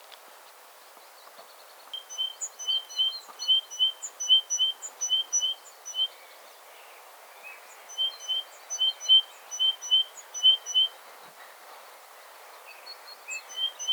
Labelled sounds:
Great Tit (Parus major)
- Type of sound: call
- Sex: male
- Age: adult
- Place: Gmina Stary Sącz (near Stary Sącz), nowosądecki, Małopolskie, Poland
- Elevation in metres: 300
- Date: 2021-04-11 12:30